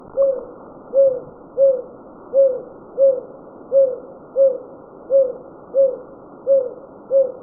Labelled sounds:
Narina Trogon (Apaloderma narina)
- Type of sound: song
- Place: Mbatamila, Mecula, Niassa, Mozambique
- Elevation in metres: 480
- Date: 2016-12-08 17:43